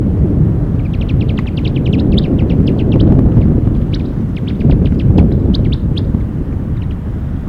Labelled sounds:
Rufous-banded Miner (Geositta rufipennis)
- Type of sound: call
- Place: Sierra Baguales, Ultima Esperanza, Región de Magallanes y de la Antártica Chilena, Chile
- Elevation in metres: 240
- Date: 2017-04-06 12:26
- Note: Unusual location for this time of year and uploaded primarily for documentation. Equipment: Sony PCM-M10 recorder and a Sennheiser ME67 microphone